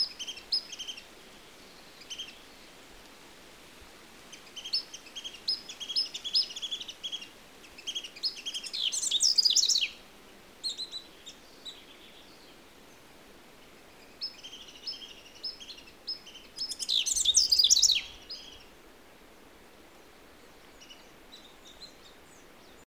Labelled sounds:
House Wren (Troglodytes aedon)
- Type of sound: song